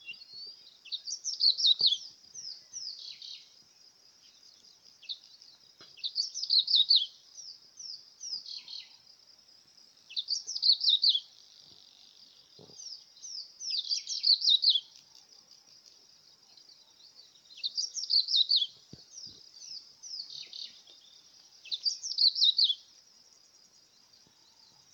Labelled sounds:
Yellow-bellied Eremomela (Eremomela icteropygialis)
- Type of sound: song